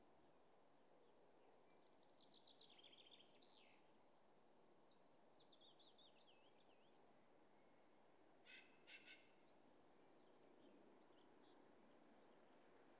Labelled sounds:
Lady Amherst's Pheasant (Chrysolophus amherstiae)
- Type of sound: song
- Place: Lidlington, Bedfordshire, England, United Kingdom
- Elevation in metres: 110
- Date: 2015-05-12 11:00
- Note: established introduced population. Recorded using a Sony PCM-M10 digital audio recorder